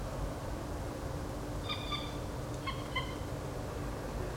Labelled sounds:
Common Moorhen (Gallinula chloropus)
- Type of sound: flight call
- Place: tuin Guus, Laplacestraat Amsterdam, Netherlands
- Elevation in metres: -5
- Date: 2019-04-29 00:40